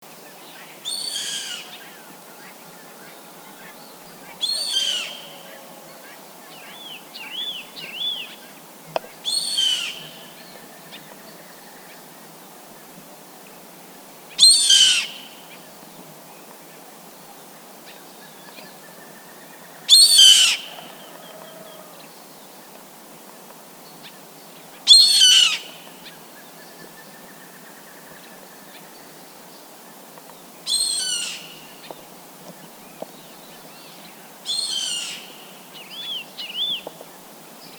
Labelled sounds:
Yellow-headed Caracara (Milvago chimachima)
- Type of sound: call
- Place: Inhambupe, Bahia, Brazil
- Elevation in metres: 200
- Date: 2014-03-19 6:00
- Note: FCF0803 - Fonoteca Casa da Floresta